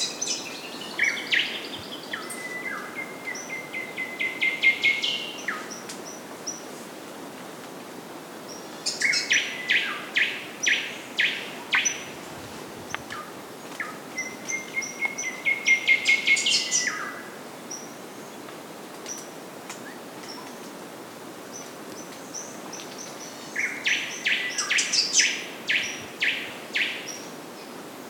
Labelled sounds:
Regent Whistler (Pachycephala schlegelii)
- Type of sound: song